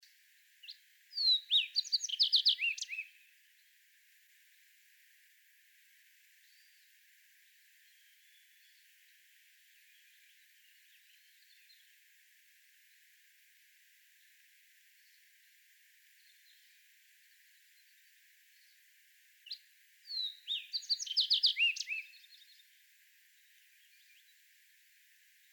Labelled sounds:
Thick-billed Fox Sparrow (Passerella megarhyncha)
- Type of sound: song
- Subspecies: stephensi
- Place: Santa Ana River Valley, San Bernardino Mountains, United States
- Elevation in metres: 2400
- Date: 1994-05-20
- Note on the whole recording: Individual No 2 recorded here today; specific location is Fish Creek Meadow